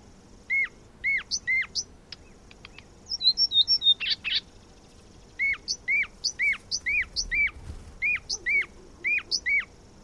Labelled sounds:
Blyth's Reed Warbler (Acrocephalus dumetorum)
- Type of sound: song